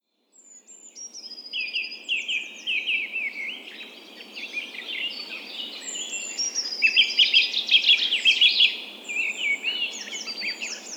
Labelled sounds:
Song Thrush (Turdus philomelos)
- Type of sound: song
- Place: Buxières-sous-les-Côtes, Meuse, Grand Est, France
- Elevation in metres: 220
- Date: 2017-04-25 08:30